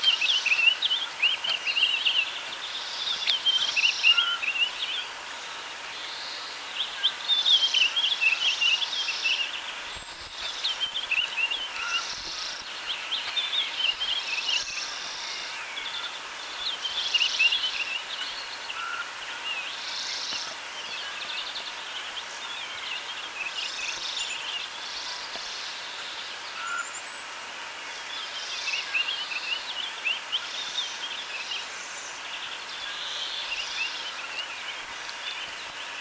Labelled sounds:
Pine Grosbeak (Pinicola enucleator)
- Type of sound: song
- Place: Utsjoki, Lapland, Finland
- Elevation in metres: 80
- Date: 2023-03-24 08:41